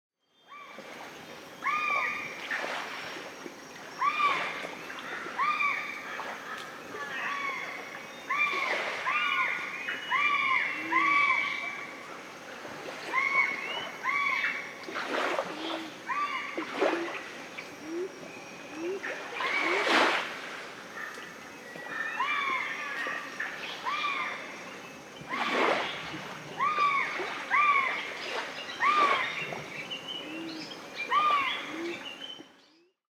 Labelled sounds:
Grey Crow (Corvus tristis)
- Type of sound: call
- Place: near Marandan Weser, Batanta, Indonesia
- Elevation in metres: 30
- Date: 2019-08-26 08:30